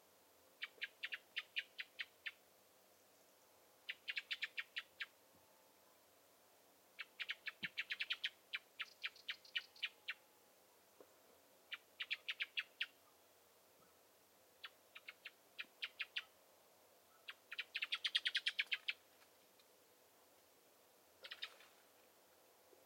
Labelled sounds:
Song Thrush (Turdus philomelos)